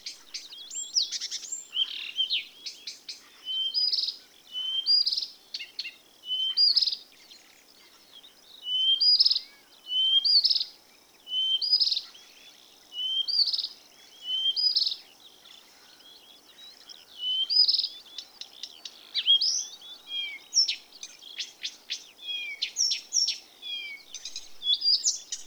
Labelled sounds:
Blyth's Reed Warbler (Acrocephalus dumetorum)